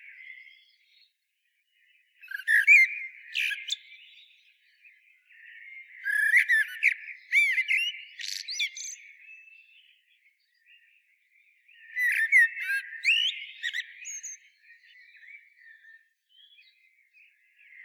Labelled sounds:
Common Blackbird (Turdus merula)
- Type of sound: song